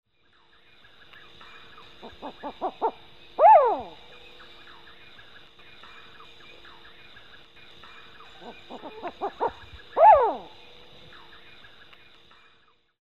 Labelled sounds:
Black-banded Owl (Strix huhula)
- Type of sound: song
- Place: San Martín: Upaquihua, ca. 27 km S of Tarapoto, Peru
- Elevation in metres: 320
- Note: Moore et al. 2013: Bird Sounds of Ecuador DVD Elevation approximate. Edited